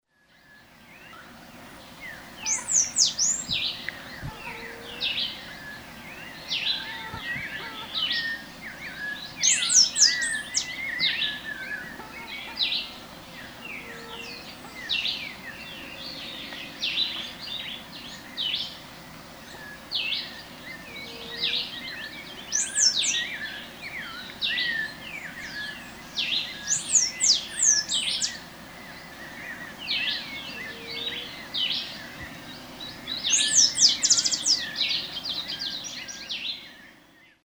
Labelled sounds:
Black-capped Sparrow (Arremon abeillei)
- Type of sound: song
- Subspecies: abeillei
- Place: Guayas: Cerro Blanco, Ecuador
- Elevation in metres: 50